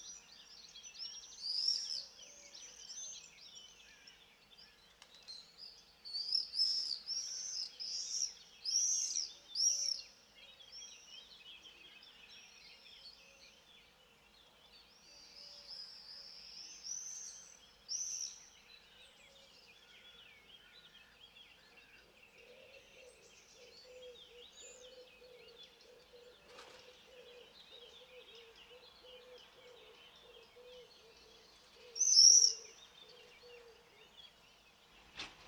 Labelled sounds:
Common Swift (Apus apus)
- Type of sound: flight call